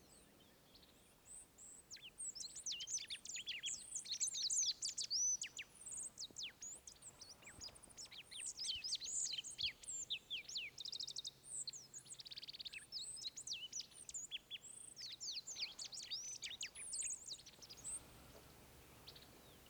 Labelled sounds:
Pale-naped Brushfinch (Atlapetes pallidinucha)
- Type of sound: song
- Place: Cundinamarca, Guasca, Reserva Forestal Río Blanco, Finca Carpatos, Palacio, Colombia
- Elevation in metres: 3000
- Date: 2016-04-06 06:30